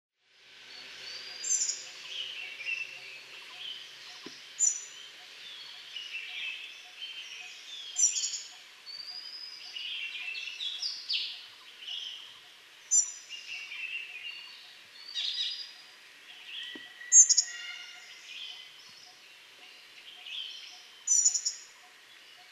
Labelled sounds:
Asian Brown Flycatcher (Muscicapa dauurica)
- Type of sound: call
- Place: Mohan area, Corbett NP buffer zone, Uttarakhand, India
- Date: 2019-04-09 10:00